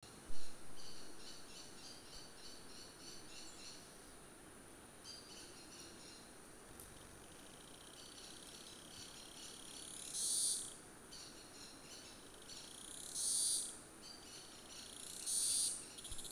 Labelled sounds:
Bay Woodpecker (Blythipicus pyrrhotis)
- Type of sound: call
- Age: adult
- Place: Sanming, Fujian, China
- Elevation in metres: 380
- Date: 2023-04-28 14:27